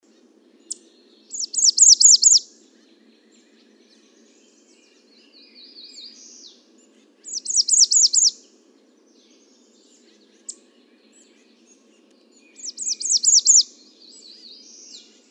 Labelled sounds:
American Redstart (Setophaga ruticilla)
- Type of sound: song
- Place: Paris (near Ravenna), Portage County, Ohio, United States
- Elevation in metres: 300
- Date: 2014-05-09 09:30
- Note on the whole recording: Recorded while bird was in a tree 50 feet away using an Amplified Wildtronics Parabolic Microphone and a Tascam DR-05 recorder. The only processing was a 200Hz low cut filter